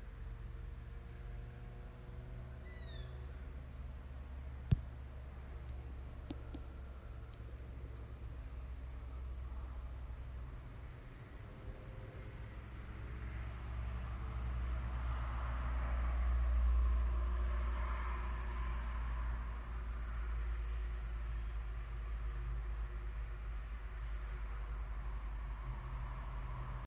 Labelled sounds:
Long-eared Owl (Asio otus)
- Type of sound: begging call